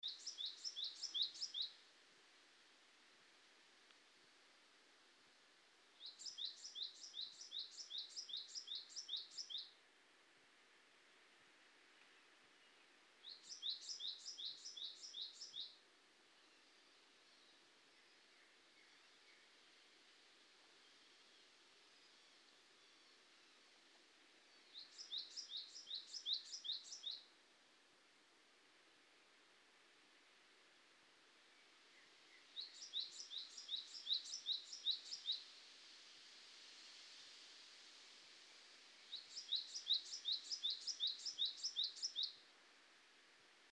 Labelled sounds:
Great Tit (Parus major)
- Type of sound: call
- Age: adult
- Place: Haiwan Forest Park, Fengxian, Shanghai, China
- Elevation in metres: 0
- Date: 2019-05-25 09:46
- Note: ziguiziguizigui……